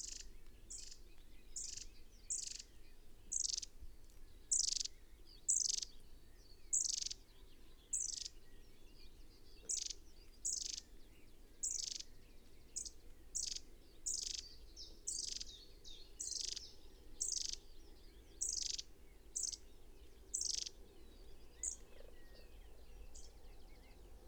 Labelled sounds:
Long-tailed Tit (Aegithalos caudatus)
- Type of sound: call